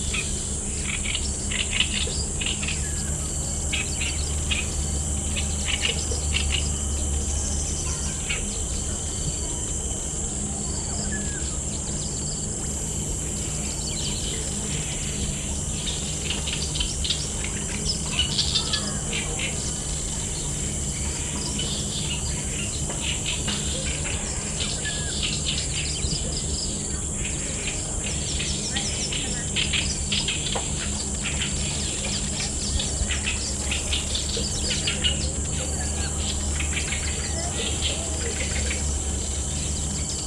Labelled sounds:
Oriental Reed Warbler (Acrocephalus orientalis)
- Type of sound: song
- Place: Singapore Kranji Marshes, Singapore
- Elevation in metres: 0
- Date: 2021-04-25 08:47